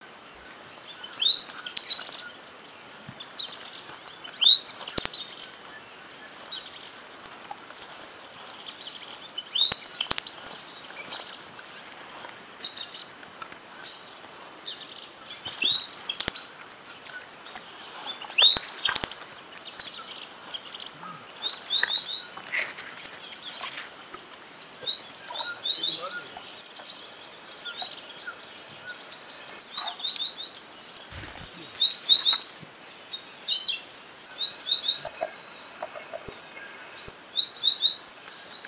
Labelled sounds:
Plumbeous Euphonia (Euphonia plumbea)
- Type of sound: song
- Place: Presidente Figueiredo, Amazonas, Brazil
- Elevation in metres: 70
- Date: 2019-08-01 8:44